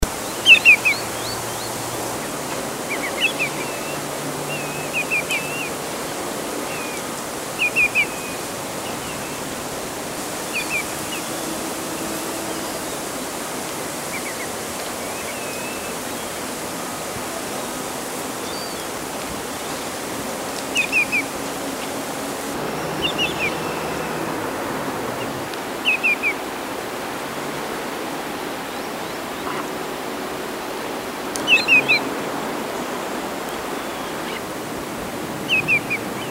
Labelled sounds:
Greater Yellowlegs (Tringa melanoleuca)
- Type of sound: call, flight call
- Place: Costa del Este, Panama City, Panama
- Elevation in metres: 0
- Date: 2009-01-19
- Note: one of several birds seen here in flight and on the shoreline